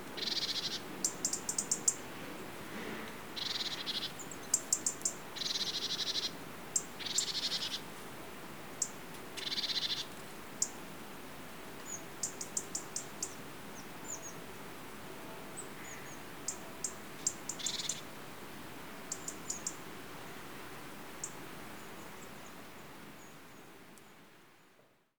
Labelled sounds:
Marsh Tit (Poecile palustris)